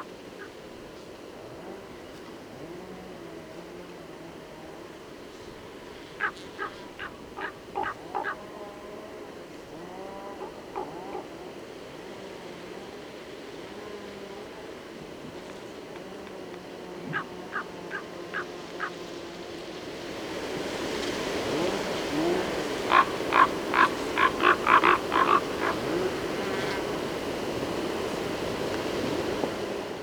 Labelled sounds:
Northern Raven (Corvus corax)